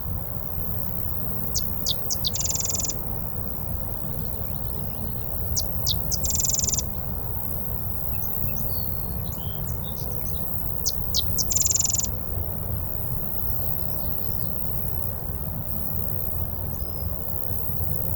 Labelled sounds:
Sedge Wren (Cistothorus stellaris)
- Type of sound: song
- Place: Richardson Nature Center, Hennepin, Minnesota, United States
- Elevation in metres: 260
- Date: 2020-06-30 07:00